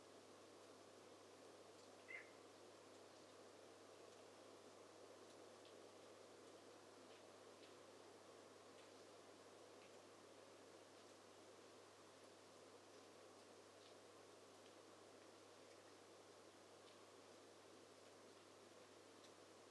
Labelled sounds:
Little Bittern (Ixobrychus minutus)
- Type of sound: nocturnal flight call
- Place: Bolquère, Pyrénées-Orientales, Occitanie, France
- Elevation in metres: 1700
- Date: 2020-08-30 05:30